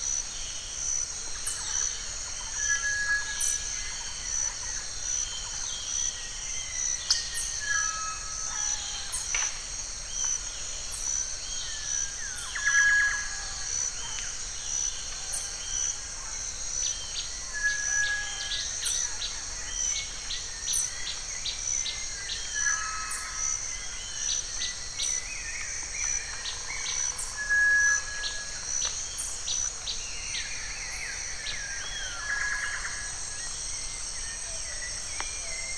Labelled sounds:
Cinereous Tinamou (Crypturellus cinereus)
- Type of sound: ID certainty 100%. (Archiv. tape 353 side B track 30 seq. A)